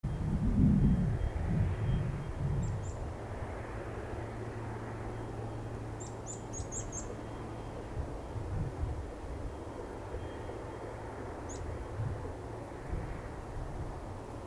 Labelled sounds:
Meadow Pipit (Anthus pratensis)
- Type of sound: flight call
- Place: Noyabrsk, Gorod Noyabr'sk, Yamalo-Nenetskiy, Russian Federation
- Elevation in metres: 90
- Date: 2018-06-04 07:30